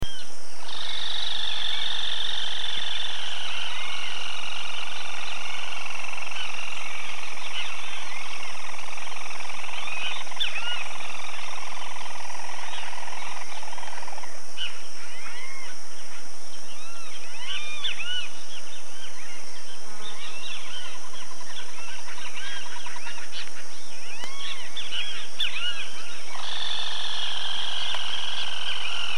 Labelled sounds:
Rufous-sided Crake (Laterallus melanophaius)
- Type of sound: song
- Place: Reserva Ecológica de Guapiaçu, RJ, Brazil
- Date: 2007-07-02 15:20